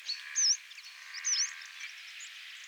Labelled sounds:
Yellow-browed Warbler (Phylloscopus inornatus)
- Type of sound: call
- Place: Île-de-Sein, Finistère, Bretagne, France
- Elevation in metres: 0
- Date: 2022-10-12 08:30